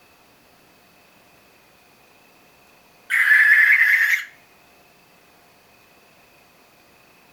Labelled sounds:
Western Barn Owl (Tyto alba)
- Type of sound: call
- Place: Marjal dels Moros (Sagunt), Valencia, Comunidad Valenciana, Spain
- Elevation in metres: 0
- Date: 2020-06-09 01:15
- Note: Grabación realizada en las proximidades del nido, en un entorno de campos abandonados con árboles diseminados, cerca de una pequeña balsa de agua con carrizos y Tamarix